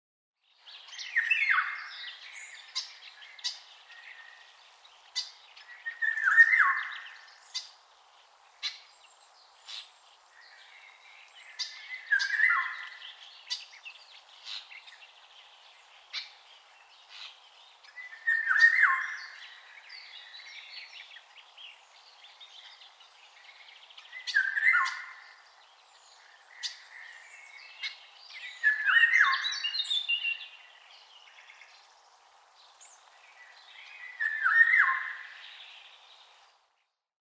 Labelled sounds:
Eurasian Golden Oriole (Oriolus oriolus)
- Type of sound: song
- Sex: male
- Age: adult
- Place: Gmina Kostrzyn (near Trzek), Poznański, wielkopolskie, Poland
- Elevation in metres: 100
- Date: 2020-05-08 06:00